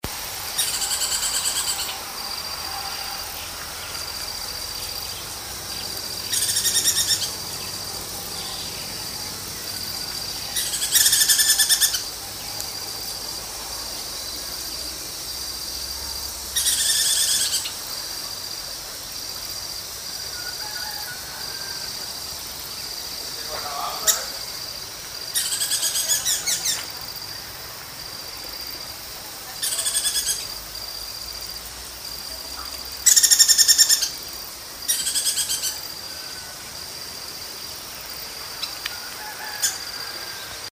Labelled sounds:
Sepia-capped Flycatcher (Leptopogon amaurocephalus)
- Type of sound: call
- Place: Parque Provincial Araucaria, San Pedro, Misiones, Argentina
- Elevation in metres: 550
- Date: 2016-12-02 08:30
- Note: Family group foraging about 20ft up in tree along road into park. Amplified and high pass filter with Audacity